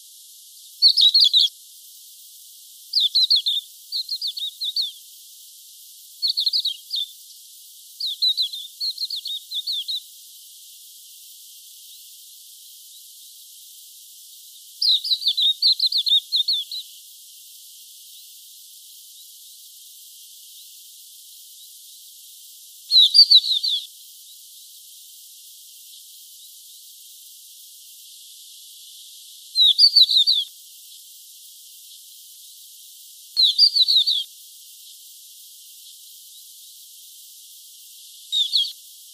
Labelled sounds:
Crested Lark (Galerida cristata)
- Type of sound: call, song
- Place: Miramont-Sensacq, Landes, Aquitaine, France
- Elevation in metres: 200
- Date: 2014-06-29 10:30